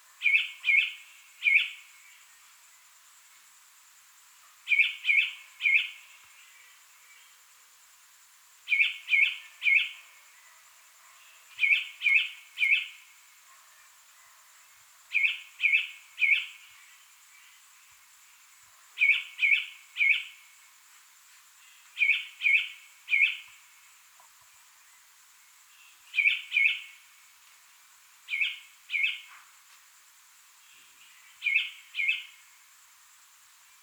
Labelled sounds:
Fork-tailed Drongo (Dicrurus adsimilis)
- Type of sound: song
- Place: Gede (near Watamu), Malindi, Kilifi County, Kenya
- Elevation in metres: 10
- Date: 2022-04-22 04:00
- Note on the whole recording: dawn song of same bird as XC756266, XC756267 and XC756270, but another 3 minutes later has changed again to a different motive